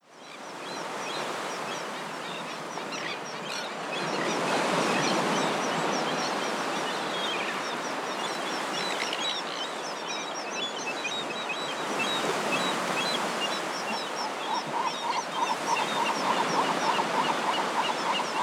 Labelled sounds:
Elegant Tern (Thalasseus elegans)
- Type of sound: call
- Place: Cayucos, San Luis Obispo County, California, United States
- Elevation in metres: 10
- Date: 2017-08-15 18:32